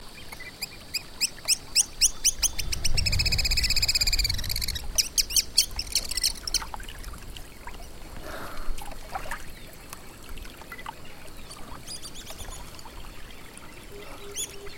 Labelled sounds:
Rock Pratincole (Glareola nuchalis)
- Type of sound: alarm call
- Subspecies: liberiae
- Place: Bandama river, near Tiassalé, Ivory Coast
- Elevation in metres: 30
- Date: 2014-11-09 10:00
- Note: Two birds on rocks. Usually silent. Final call is a Common sandpiper